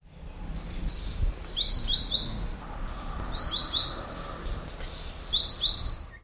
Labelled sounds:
Plumbeous Euphonia (Euphonia plumbea)
- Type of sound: song
- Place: Rio Grande forest reserve, Bolívar, Venezuela
- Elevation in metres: 160
- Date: 2015-02-05 09:30